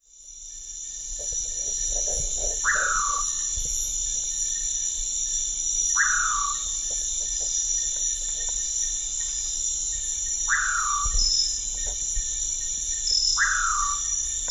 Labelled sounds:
Ocellated Poorwill (Nyctiphrynus ocellatus)
- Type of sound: song
- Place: Cravolândia, Bahia, Brazil
- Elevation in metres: 600
- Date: 2020-02-04 19:30